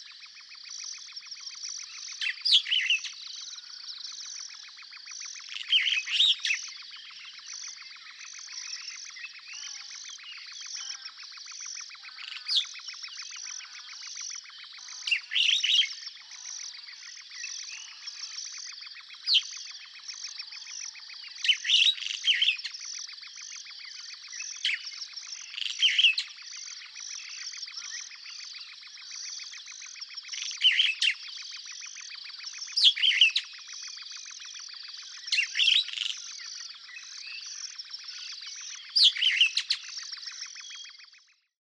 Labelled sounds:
Superb Starling (Lamprotornis superbus)
- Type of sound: song